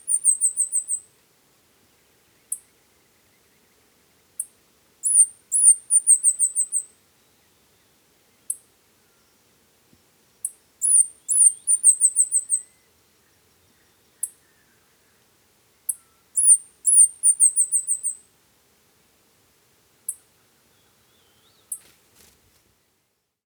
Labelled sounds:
Sao Francisco Sparrow (Arremon franciscanus)
- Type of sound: song